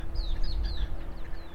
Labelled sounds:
Crested Lark (Galerida cristata)
- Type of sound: flight call
- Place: Alt Camp (near El Pla de Santa Maria), Tarragona, Catalunya, Spain
- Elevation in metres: 320
- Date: 2020-09-24 08:30